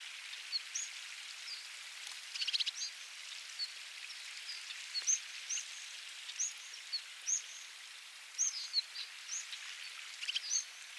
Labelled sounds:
White-winged Snowfinch (Montifringilla nivalis)
- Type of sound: call
- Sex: male
- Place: Quinto, Leventina, Ticino, Switzerland
- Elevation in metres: 2500
- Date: 2022-07-02 16:45